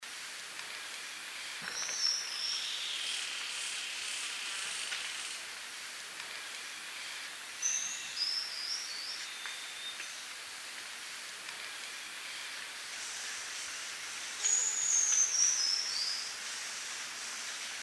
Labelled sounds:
Hook-billed Hermit (Glaucis dohrnii)
- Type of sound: flight call
- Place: Ribeirão Ronca Água, Estação Veracel, Santa Cruz Cabrália, Bahia, Brazil
- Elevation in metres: 85
- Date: 2004-02-09 12:41
- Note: DCB 469-3a